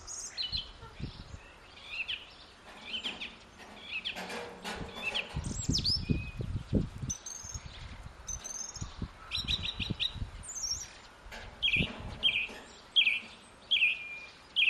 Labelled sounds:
Song Thrush (Turdus philomelos)
- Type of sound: song